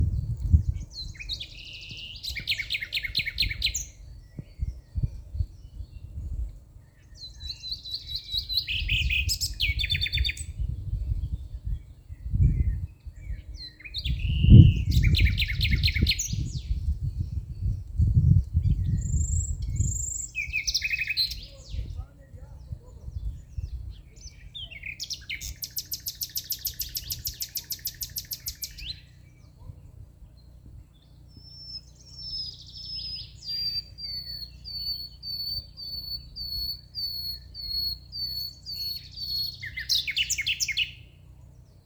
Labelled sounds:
Common Nightingale (Luscinia megarhynchos)
- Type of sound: song
- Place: Višnjevac, Općina Osijek, Osječko-baranjska županija, Croatia
- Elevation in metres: 30
- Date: 2021-04-23 11:00